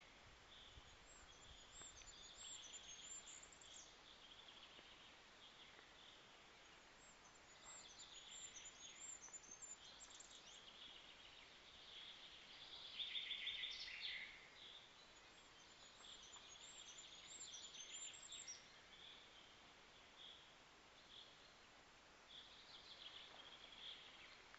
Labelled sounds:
Goldcrest (Regulus regulus)
- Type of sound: song
- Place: Gornomariyskiy rayon, Mari El Republic, Russian Federation
- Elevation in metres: 80
- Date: 2013-04-27 09:30